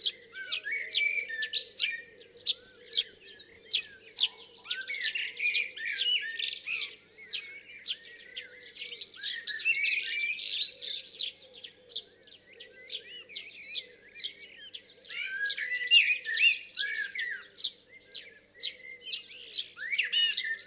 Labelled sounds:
Common Blackbird (Turdus merula)
- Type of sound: song